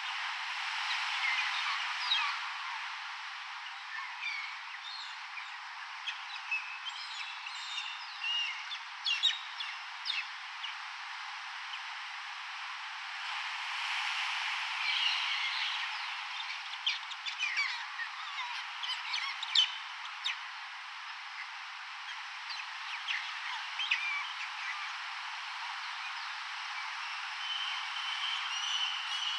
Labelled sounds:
Red-legged Cormorant (Poikilocarbo gaimardi)